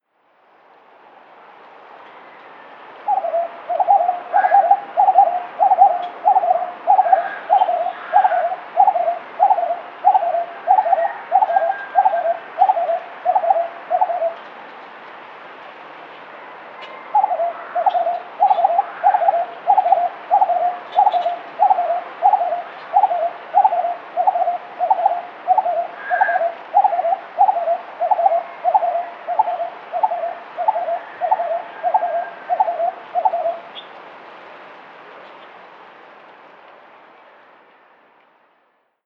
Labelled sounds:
Vinaceous Dove (Streptopelia vinacea)
- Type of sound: song
- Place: Bissau, Bissau, Guinea-Bissau
- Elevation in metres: 30
- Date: 2020-01-13 07:43